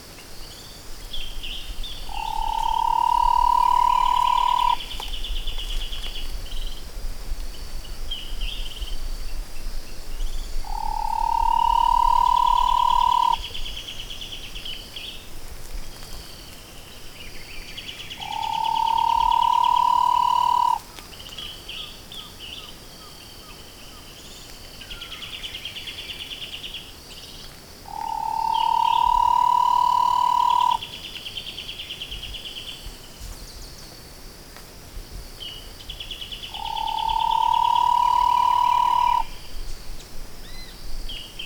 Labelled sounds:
White-breasted Tapaculo (Eleoscytalopus indigoticus)
- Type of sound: call, song
- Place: Juquitiba, Juquitiba, São Paulo, Brazil
- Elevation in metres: 700
- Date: 2016-09-30 08:00